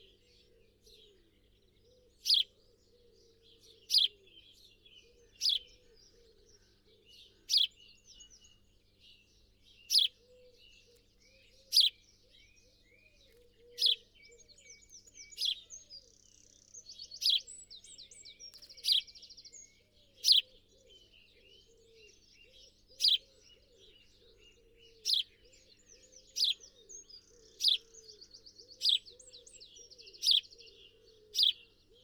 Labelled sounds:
House Sparrow (Passer domesticus)
- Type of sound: call